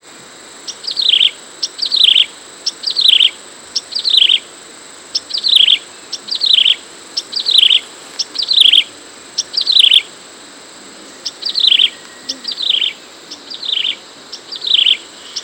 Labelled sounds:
Yellow-bellied Prinia (Prinia flaviventris)
- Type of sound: song
- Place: Borneo Rainforest Lodge, Danum Valley, Sabah, Borneo, Malaysia
- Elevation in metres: 150
- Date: 2013-12-23 11:10